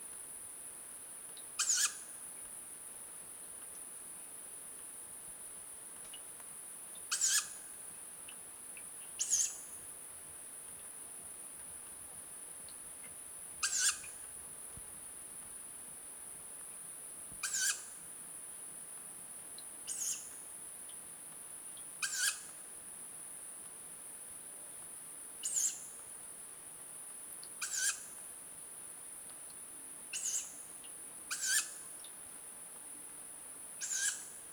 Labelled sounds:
Tawny Owl (Strix aluco)
- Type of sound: begging call